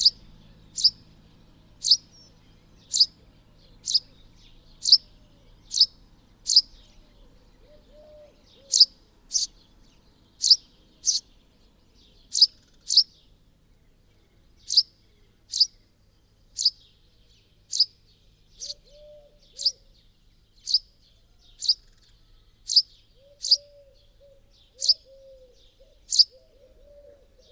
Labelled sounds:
Eurasian Tree Sparrow (Passer montanus)
- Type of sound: call
- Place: Ryedale District (near Helperthorpe), North Yorkshire, England, United Kingdom
- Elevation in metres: 80
- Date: 2014-06-02 05:48